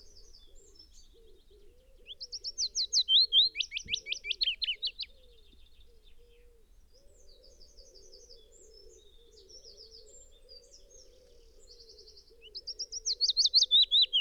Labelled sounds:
Willow Warbler (Phylloscopus trochilus)
- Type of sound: song